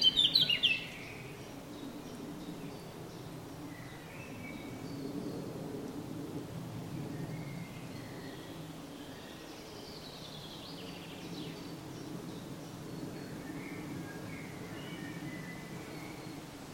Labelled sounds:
Eurasian Blackcap (Sylvia atricapilla)